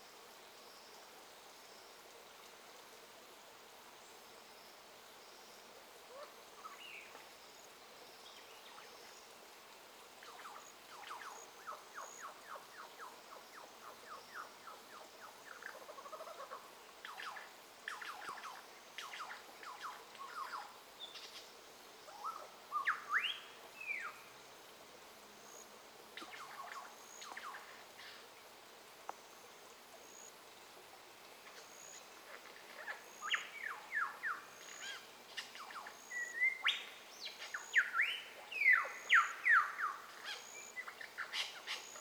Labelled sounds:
Superb Lyrebird (Menura novaehollandiae)
- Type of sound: call